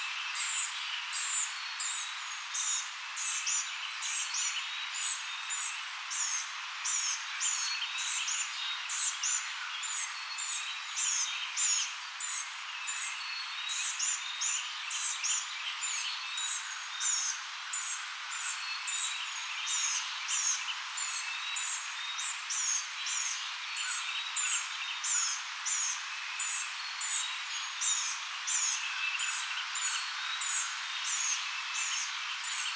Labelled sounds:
Blue-grey Gnatcatcher (Polioptila caerulea)
- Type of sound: song